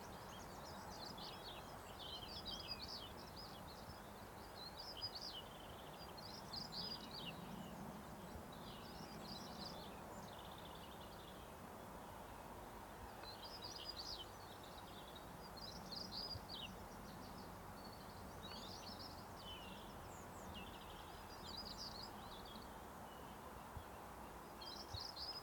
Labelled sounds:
European Stonechat (Saxicola rubicola)
- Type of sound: song
- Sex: male
- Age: adult
- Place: Arrondissement de Quimper (near Quimper), Finistère, Bretagne, France
- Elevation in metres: 40
- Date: 2022-03-24 20:16
- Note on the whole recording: 3 singing males